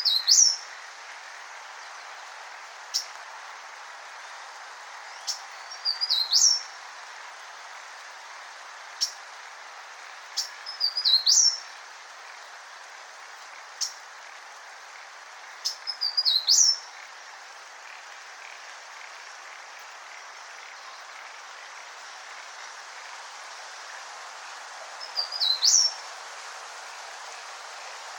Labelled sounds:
Isthmian Wren (Cantorchilus elutus)
- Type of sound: song